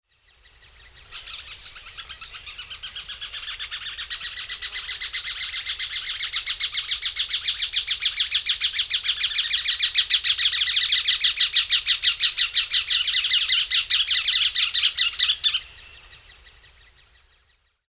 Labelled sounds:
Rufous-fronted Thornbird (Phacellodomus rufifrons)
- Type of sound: duet, song
- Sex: female, male
- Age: adult
- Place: Queimados, Rio de Janeiro, Brazil
- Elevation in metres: 60
- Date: 2020-08-27 08:55
- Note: 2 birds singing